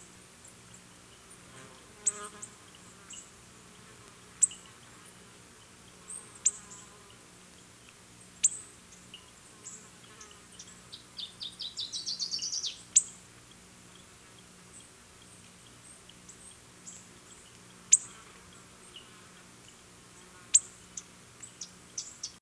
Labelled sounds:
Grey-hooded Bush Tanager (Cnemoscopus rubrirostris)
- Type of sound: call